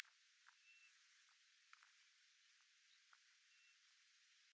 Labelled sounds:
European Golden Plover (Pluvialis apricaria)
- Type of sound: flight call
- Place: Cadalen, Tarn, Occitanie, France
- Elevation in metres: 200
- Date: 2019-11-16 10:45